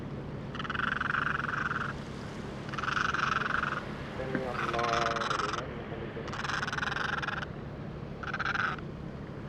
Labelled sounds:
Great Egret (Ardea alba)
- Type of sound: flight call
- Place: Kalba, Sharjah, United Arab Emirates
- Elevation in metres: 0
- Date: 2022-10-27 16:00